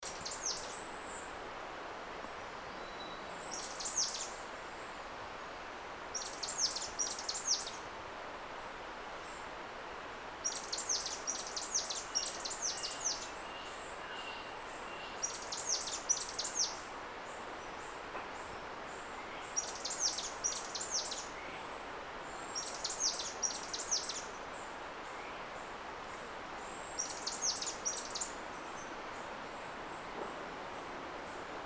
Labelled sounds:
Red-collared Myzomela (Myzomela rosenbergii)
- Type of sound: song
- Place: below Kumul Lodge, Enga province, Papua New Guinea
- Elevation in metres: 2500
- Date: 2009-07-28 09:30